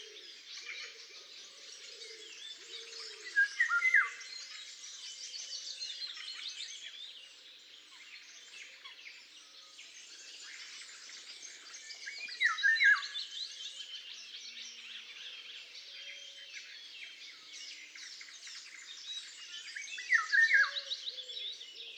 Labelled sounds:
Eurasian Golden Oriole (Oriolus oriolus)
- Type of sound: song